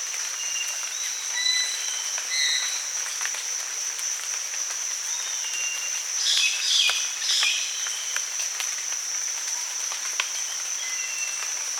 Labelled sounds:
Tschudi's Woodcreeper (Xiphorhynchus chunchotambo)
- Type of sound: call